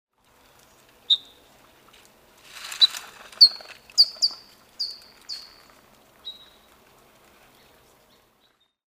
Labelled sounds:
Abert's Towhee (Melozone aberti)
- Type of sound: call, flight call
- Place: San Pedro House, Sierra Vista, Cochise County, Arizona, United States
- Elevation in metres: 1200
- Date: 2017-12-24 09:46